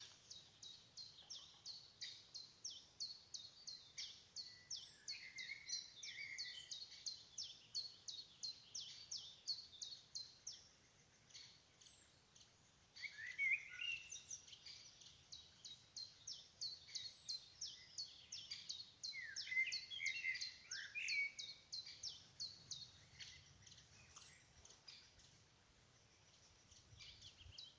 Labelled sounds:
Common Chiffchaff (Phylloscopus collybita)
- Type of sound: song
- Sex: male
- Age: adult
- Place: Lindholmen, Sweden
- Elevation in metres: 30
- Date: 2023-06-07 09:30